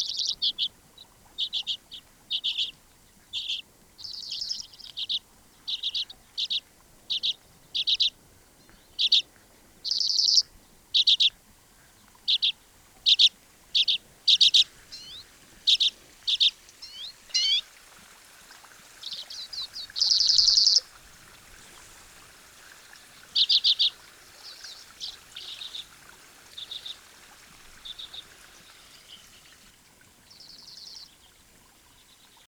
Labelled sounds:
Arctic Redpoll (Acanthis hornemanni)
- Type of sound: song